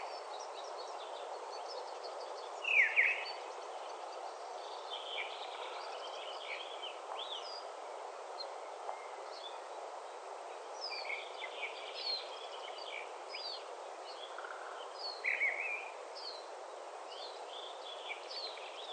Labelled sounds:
Great Spotted Woodpecker (Dendrocopos major)